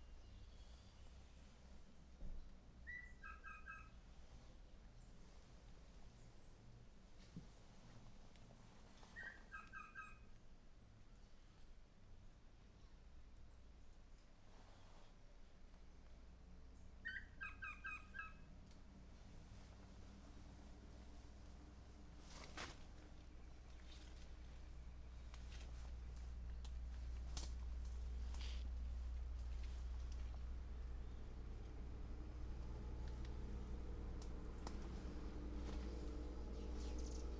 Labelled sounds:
Bay Antpitta (Grallaria capitalis)
- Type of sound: song